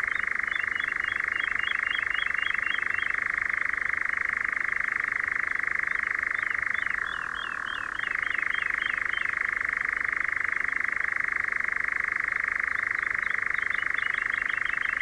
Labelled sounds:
European Nightjar (Caprimulgus europaeus)
- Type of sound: song